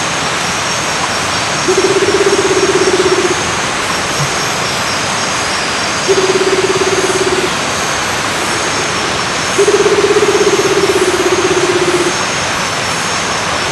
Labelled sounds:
Rufous Motmot (Baryphthengus martii)